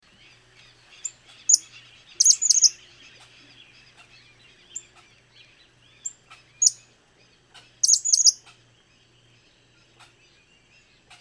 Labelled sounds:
Cattle Tyrant (Machetornis rixosa)
- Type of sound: dawn song
- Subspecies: rixosa
- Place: Pousada Piuval, Transpantaneira km 12, MT, Brazil
- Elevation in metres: 120
- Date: 2012-10-11 05:15
- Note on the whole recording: natural vocalizations; dawn song from a bird sitting on top of the lodge buildings